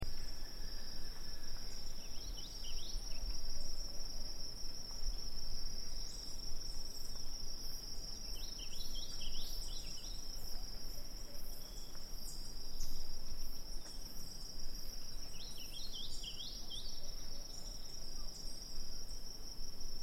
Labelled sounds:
Rufous-naped Greenlet (Pachysylvia semibrunnea)
- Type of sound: song
- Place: Wildsumaco, 5km NW Guagua Sumaco, Napo, Ecuador
- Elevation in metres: 1450
- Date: 2009-04-18 15:00